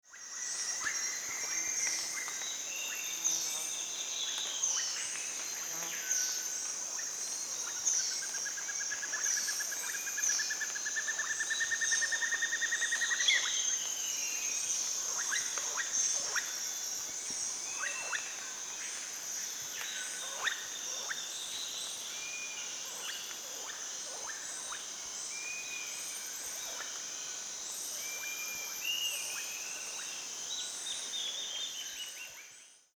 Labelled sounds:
Blue-cheeked Amazon (Amazona dufresniana)
- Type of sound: flight call
- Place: Régina, grande Montagne tortue Bélizon, French Guiana
- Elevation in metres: 250
- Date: 2010-09-22
- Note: 2 birds in flight